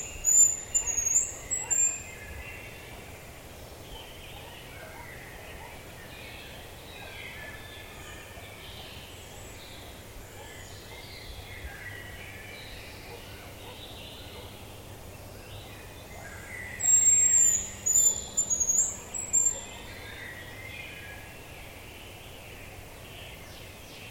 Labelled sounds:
Hazel Grouse (Tetrastes bonasia)
- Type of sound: song